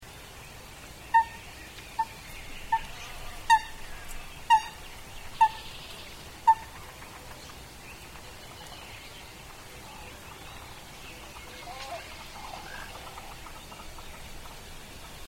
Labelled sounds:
Eurasian Coot (Fulica atra)
- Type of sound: call
- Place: Estany d'Ivars-Vilasana, El Pla d'Urgell, Catalunya, Spain
- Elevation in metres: 240
- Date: 2022-05-13 16:00